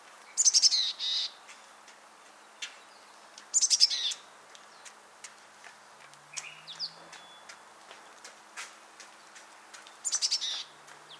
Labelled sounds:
Mountain Chickadee (Poecile gambeli)
- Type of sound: call
- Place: Grand Canyon Village, Coconino County, Arizona, United States
- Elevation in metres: 2100
- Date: 2015-05-06 06:59
- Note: Recorded with Sennheiser ME64 /K6 and Olympus LS-14. Modifications: HPF1500 with 12dB roll-off; AMP 10. Likely same individual as XC294674